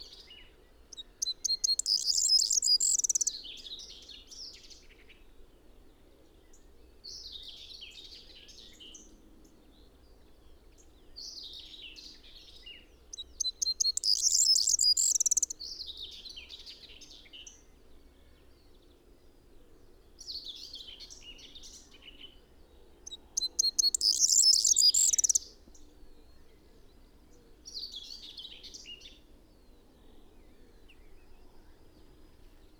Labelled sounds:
Corn Bunting (Emberiza calandra)
- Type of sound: song